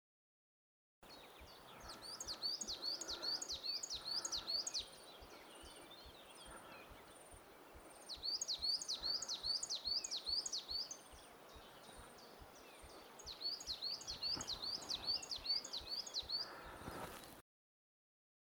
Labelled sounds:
Coal Tit (Periparus ater)
- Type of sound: song
- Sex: male
- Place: Gmina Kościelisko (near Zakopane), tatrzański, małopolskie, Poland
- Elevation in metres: 1100
- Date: 2020-06-25 10:00